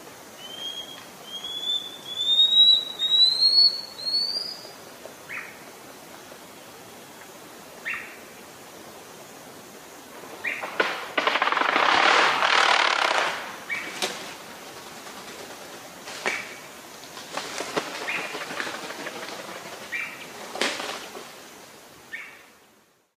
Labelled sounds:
Black-fronted Piping Guan (Pipile jacutinga)
- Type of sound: song